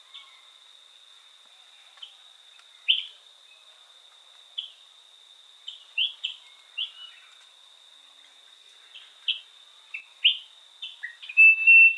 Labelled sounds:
Scaly-breasted Illadopsis (Illadopsis albipectus)